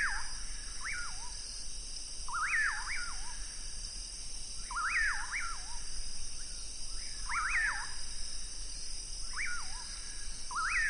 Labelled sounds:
Pauraque (Nyctidromus albicollis)
- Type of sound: song